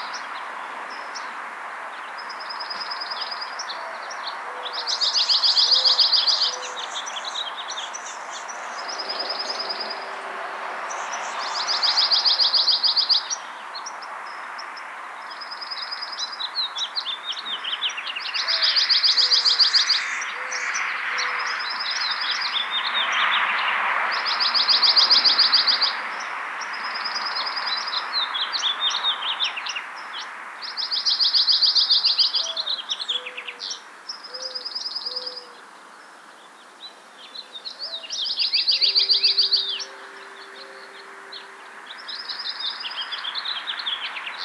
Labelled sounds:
Dark-eyed Junco (Junco hyemalis)
- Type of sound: song